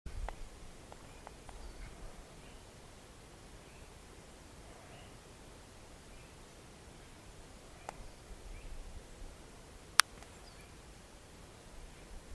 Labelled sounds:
Eurasian Nuthatch (Sitta europaea)
- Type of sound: call
- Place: Montecopiolo (near Lago Villagrande), Provincia di Pesaro e Urbino, Marche, Italy
- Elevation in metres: 1000
- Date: 2018-01-20 13:00
- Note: In a mountain wood. Periparus ater in background